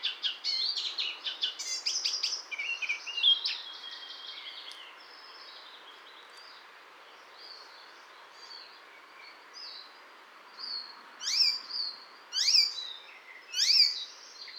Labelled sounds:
Icterine Warbler (Hippolais icterina)
- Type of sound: song